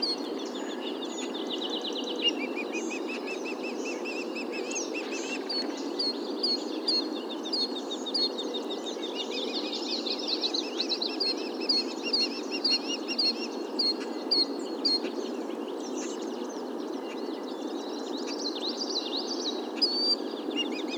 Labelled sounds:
Western Osprey (Pandion haliaetus)